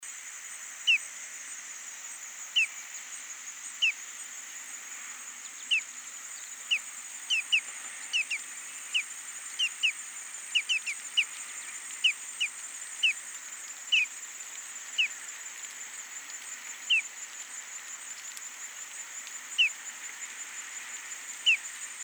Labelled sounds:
Lesser Yellowlegs (Tringa flavipes)
- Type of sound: call
- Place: Marlborough (near Green Lane), Montgomery, Pennsylvania, United States
- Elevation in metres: 110
- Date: 2015-08-20 18:20